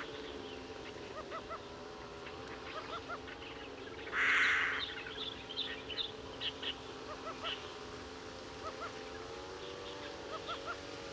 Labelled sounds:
Eurasian Hoopoe (Upupa epops)
- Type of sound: call